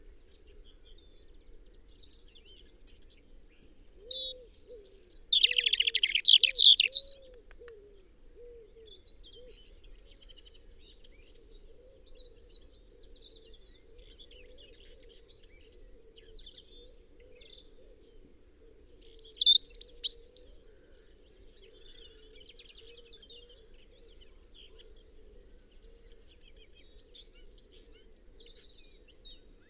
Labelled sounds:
European Robin (Erithacus rubecula)
- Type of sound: song